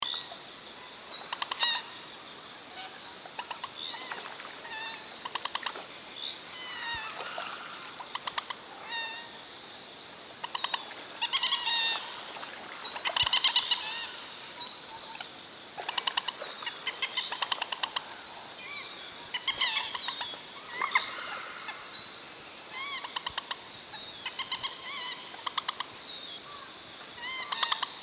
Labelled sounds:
Common Moorhen (Gallinula chloropus)
- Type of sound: call
- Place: Renuka Ji, Sirmaur, Himachal Pradesh, India
- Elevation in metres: 700
- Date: 2016-10-18 07:30